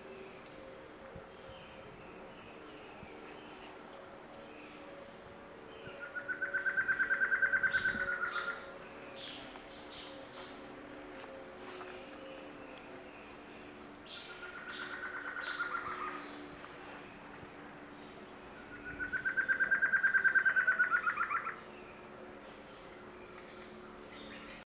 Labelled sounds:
Amazonian Antshrike (Thamnophilus amazonicus)
- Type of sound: song